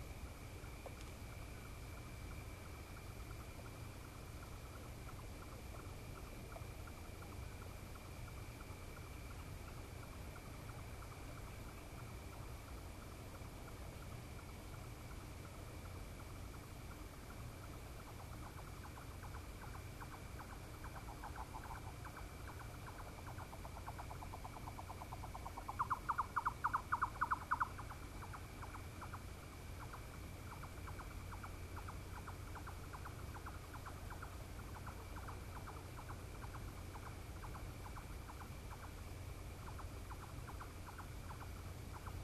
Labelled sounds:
Red-necked Nightjar (Caprimulgus ruficollis)